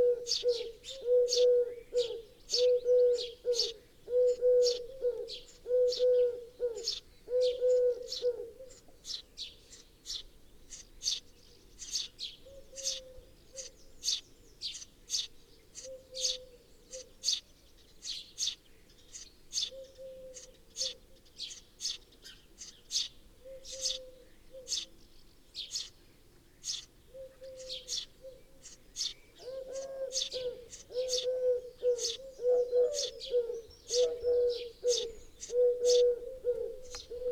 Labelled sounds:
Eurasian Tree Sparrow (Passer montanus)
- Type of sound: call